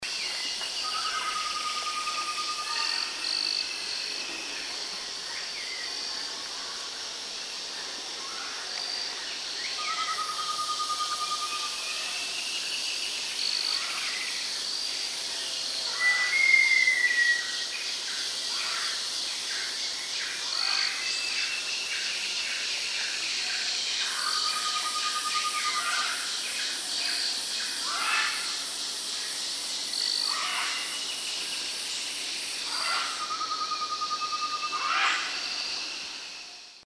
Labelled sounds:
Amazonian Pygmy Owl (Glaucidium hardyi)
- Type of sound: Song
- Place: Serra dos Carajás. Grota Funda road, Brazil
- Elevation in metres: 240
- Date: 2005-10-25 08:40